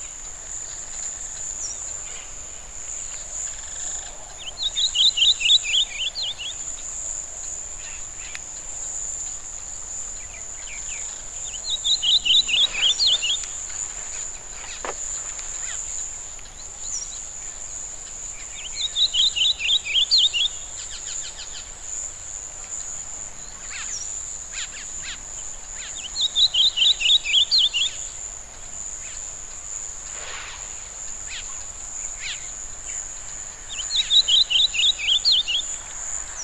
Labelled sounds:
Masked Yellowthroat (Geothlypis aequinoctialis)
- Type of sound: song